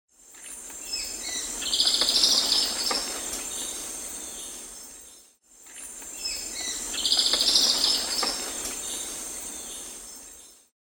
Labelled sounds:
Sapayoa (Sapayoa aenigma)
- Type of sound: call
- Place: Esmeraldas: Playa de Oro, village and vicinity, Río Santiago, Ecuador
- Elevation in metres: 70
- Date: 1996-11-24
- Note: Moore et al. 2013: Bird Sounds of Ecuador DVD Mixed species flock. Looped once